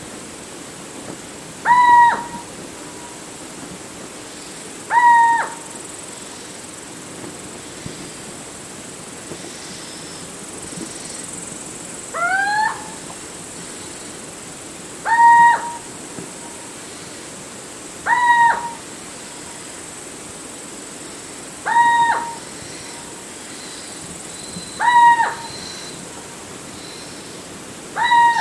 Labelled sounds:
Little Owl (Athene noctua)
- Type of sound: begging call, call, song
- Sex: male
- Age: adult, nestling
- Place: Latvia
- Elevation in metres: 60
- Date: 2023-07-16 22:30